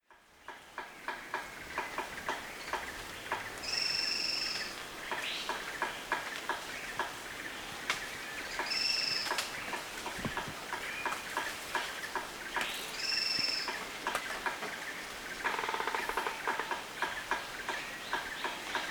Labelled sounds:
White-browed Piculet (Sasia ochracea)
- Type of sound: call, drumming
- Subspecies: reichenowi
- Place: Khlong Suan, Khlong Saeng Wildlife Sanctuary, Suratthani Province, Thailand
- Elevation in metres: 110
- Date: 2016-02-06 07:30